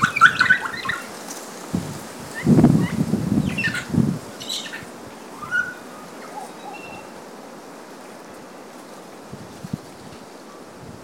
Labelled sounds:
New Zealand Kaka (Nestor meridionalis)